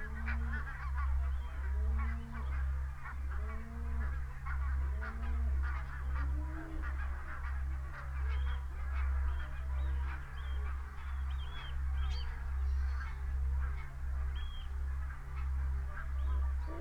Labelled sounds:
Barnacle Goose (Branta leucopsis)